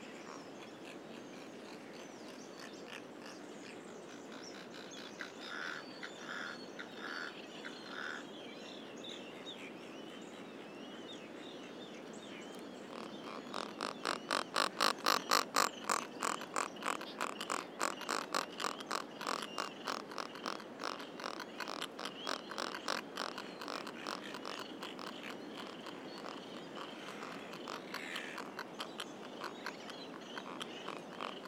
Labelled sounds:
Brown Noddy (Anous stolidus)
- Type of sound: call